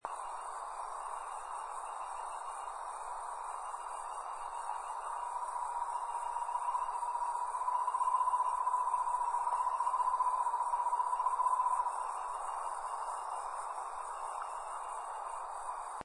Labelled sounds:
Buff-fronted Owl (Aegolius harrisii)
- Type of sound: song
- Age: adult
- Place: Iguazú, Misiones, Argentina
- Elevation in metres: 320
- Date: 2020-04-01 22:30
- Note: Obtenido gracias a las grabaciones del Observatorio del Biodiversidad del Bosque Atlántico, Instituto de Biología Subtropical (CONICET-UNaM)